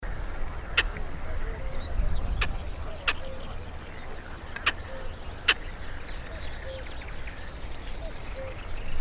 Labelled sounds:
Red-necked Grebe (Podiceps grisegena)
- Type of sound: call
- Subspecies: grisegena
- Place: Estonia (Ilmatsalu), Estonia
- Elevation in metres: 40
- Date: 2016-05-07 09:00